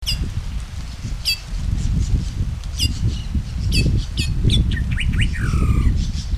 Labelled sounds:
Blue-grey Saltator (Saltator coerulescens)
- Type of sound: song
- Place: Manoel Urbano, Rio Purus, Seringal Oiapoque, Brazil
- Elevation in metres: 200
- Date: 2014-10-01 12:33